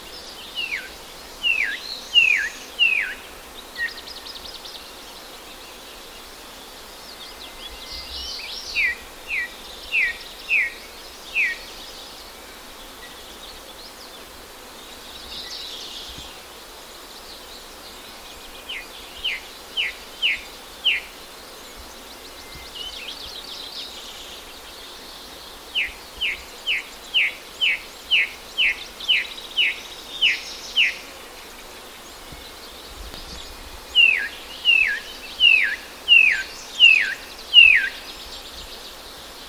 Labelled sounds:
Chestnut Thrush (Turdus rubrocanus)
- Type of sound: song
- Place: Lama Monastery, nr Wolong, Sichuan, China
- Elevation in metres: 2200
- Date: 2015-06-06 14:00